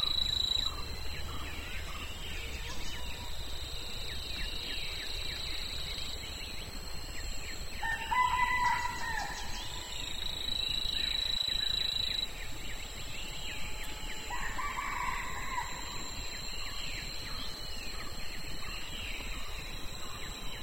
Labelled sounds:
Red Junglefowl (Gallus gallus)
- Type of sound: song